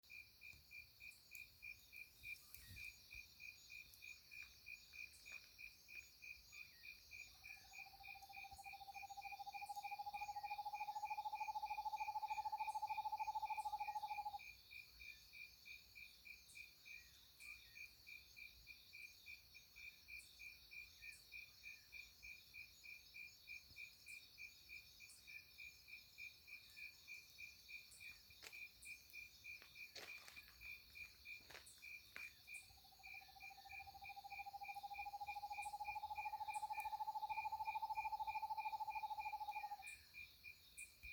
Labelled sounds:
Black-capped Screech Owl (Megascops atricapilla)
- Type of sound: song
- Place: Morro do Diabo State Park, Teodoro Sampaio, São Paulo, Brazil
- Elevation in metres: 300
- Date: 2019-08-16 19:42
- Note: A espécie foi observada na Sede do Parque Estadual do Morro do Diabo